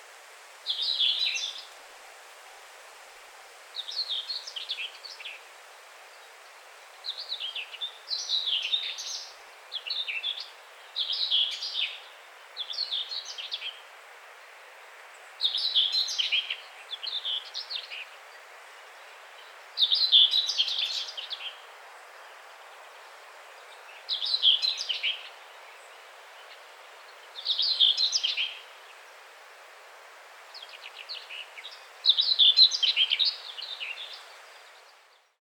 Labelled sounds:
Common Whitethroat (Curruca communis)
- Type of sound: song